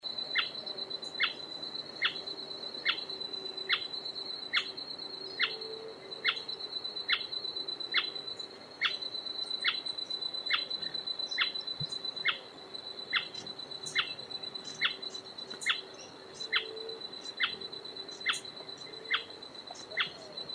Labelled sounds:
Brasilia Tapaculo (Scytalopus novacapitalis)
- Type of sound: song
- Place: Patrocínio, Minas Gerais State, Brazil
- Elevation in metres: 950
- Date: 2021-06-09 09:00